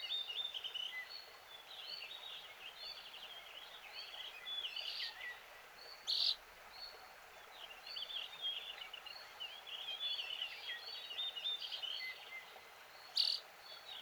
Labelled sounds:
Blue Rock Thrush (Monticola solitarius)